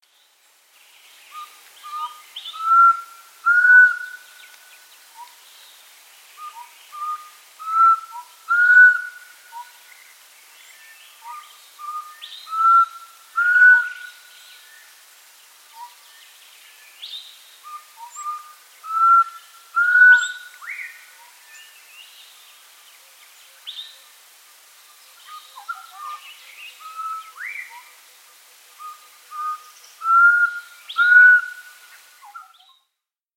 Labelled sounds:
Black Cuckoo (Cuculus clamosus)
- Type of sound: song
- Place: Ndlambe Local Municipality (near Kenton on Sea), Western District, Eastern Cape, South Africa
- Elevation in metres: 0
- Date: 2021-11-03 06:41
- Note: Hidden, but calling from the canopy of a large tree in valley bush